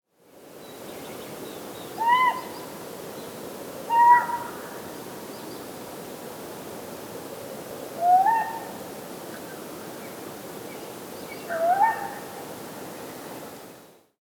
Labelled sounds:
Boreal Owl (Aegolius funereus)
- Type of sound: call
- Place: Älvdalen Municipality, Dalarna County, Sweden
- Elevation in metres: 700
- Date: 2022-05-30 03:00